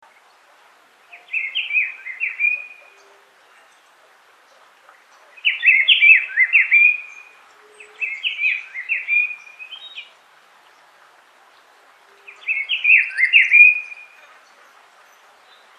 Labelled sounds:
Rufous-browed Peppershrike (Cyclarhis gujanensis)
- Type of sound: song
- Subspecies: gujanensis
- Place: San Jose, Costa Rica
- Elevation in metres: 1100
- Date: 2006-07-09 08:40